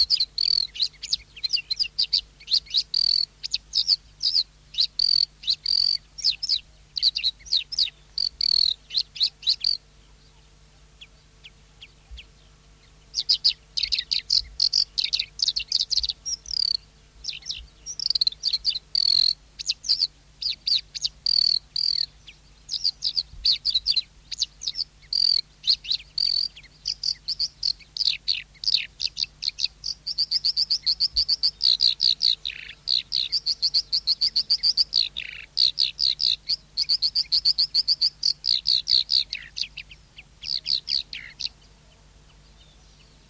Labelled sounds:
Oriental Skylark (Alauda gulgula)
- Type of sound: song
- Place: Qinghai; in the hills near Yushu, China
- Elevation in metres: 4200
- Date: 2005-06-16
- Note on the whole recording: Previously published on AVoCet as AV4141. Certainty: 100%. ID determined by: seen. GPS: Threatened Birds of Asia. Habitat: in a grassy area with a few shrubs. noise reduction